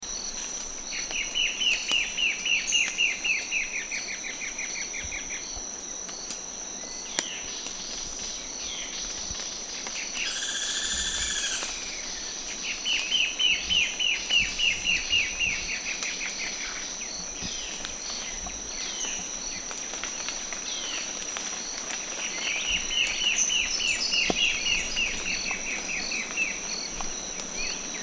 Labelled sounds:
Silvery-flanked Antwren (Myrmotherula luctuosa)
- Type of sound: song
- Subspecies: luctuosa
- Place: Porto Seguro, Bahia, Brazil
- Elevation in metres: 80
- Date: 2012-05-16 06:30